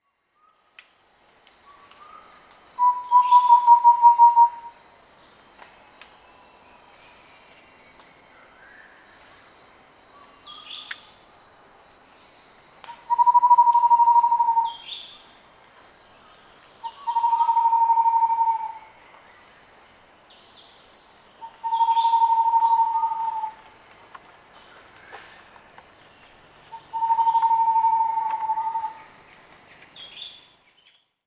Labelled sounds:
Chestnut-winged Babbler (Cyanoderma erythropterum)
- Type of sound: song
- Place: Kubah National Park, near Kuching, Sarawak, Malaysia
- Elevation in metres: 280
- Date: 2015-07-17 07:30